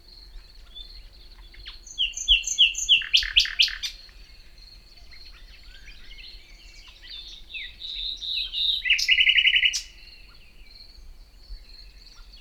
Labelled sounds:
Common Nightingale (Luscinia megarhynchos)
- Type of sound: song